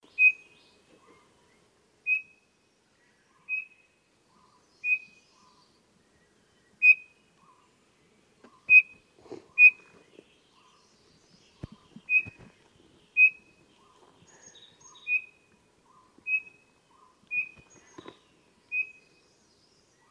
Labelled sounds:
Giant Nuthatch (Sitta magna)
- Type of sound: call
- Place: Doi Ang Khang, North Western Thailand, Thailand
- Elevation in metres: 1400
- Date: 2015-02-16 08:30